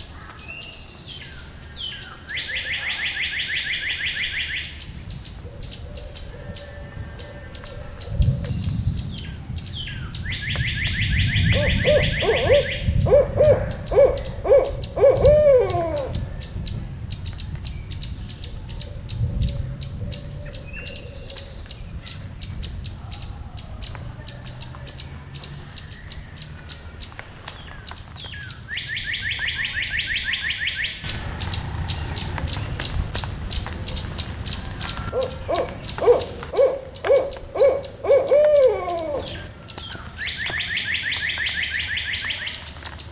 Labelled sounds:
Barred Owl (Strix varia)
- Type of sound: call